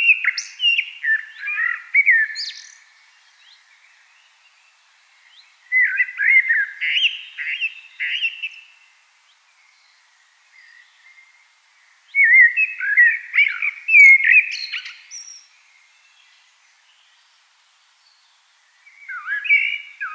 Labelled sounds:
Common Blackbird (Turdus merula)
- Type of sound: song